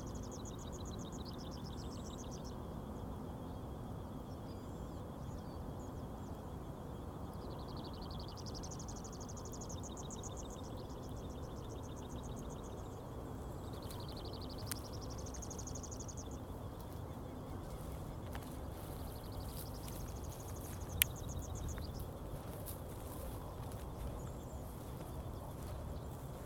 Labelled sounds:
Pampas Pipit (Anthus chacoensis)
- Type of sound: song